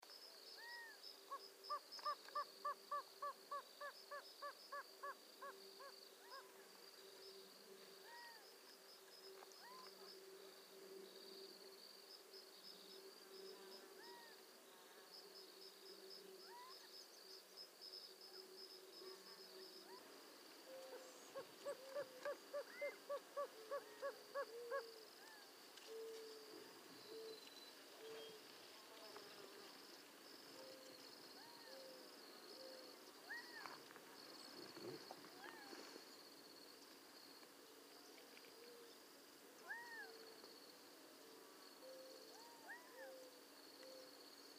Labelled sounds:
Greater Roadrunner (Geococcyx californianus)
- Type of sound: song
- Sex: female
- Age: adult
- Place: Whitewater Draw WA, near McNeal, Cochise Co, Arizona, United States
- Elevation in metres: 1200
- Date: 2020-03-31 17:03
- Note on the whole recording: not seen; singing from short desert scrub on flats; interval shortened at 0:20 by six minutes, then two more songs (hence, only one natural interval; several minutes of blank recording omitted--it was singing every few minutes, at most)